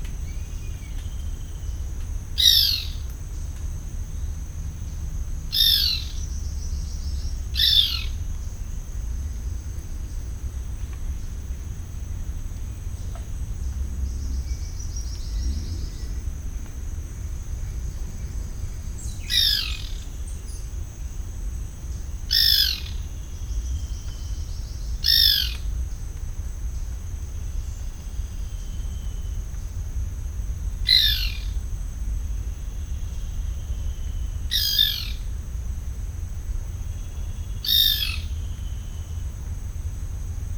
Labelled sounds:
Dusky Antbird (Cercomacroides tyrannina)
- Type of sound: call